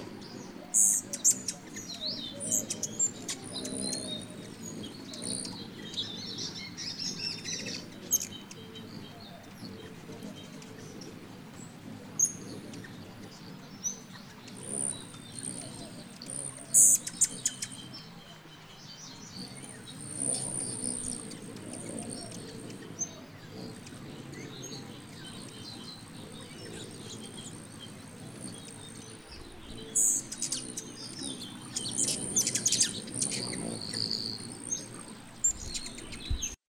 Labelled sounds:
Rufous Hummingbird (Selasphorus rufus)
- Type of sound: call